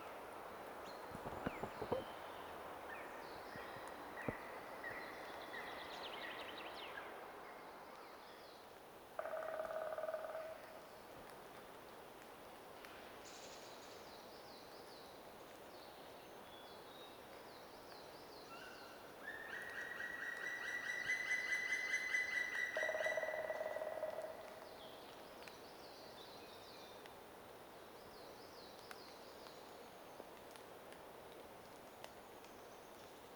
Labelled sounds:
Black Woodpecker (Dryocopus martius)